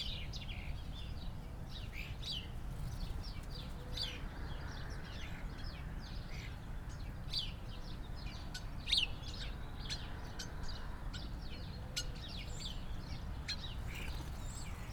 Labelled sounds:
Common Starling (Sturnus vulgaris)